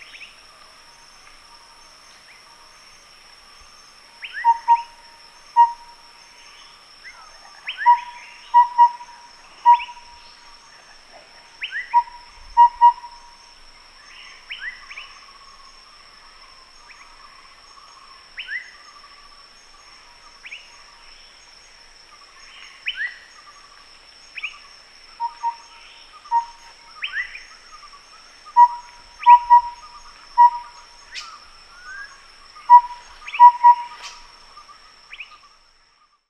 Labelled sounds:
Collared Owlet (Taenioptynx brodiei)
- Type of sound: song